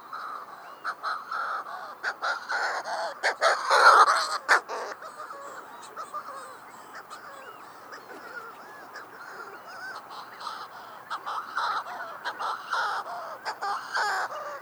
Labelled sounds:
Manx Shearwater (Puffinus puffinus)
- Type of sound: Night flight calling